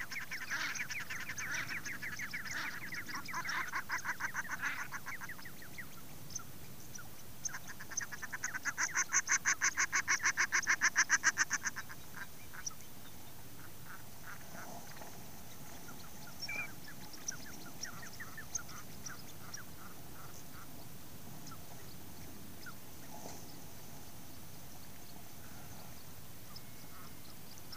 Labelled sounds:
Common Shelduck (Tadorna tadorna)
- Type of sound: nocturnal flight call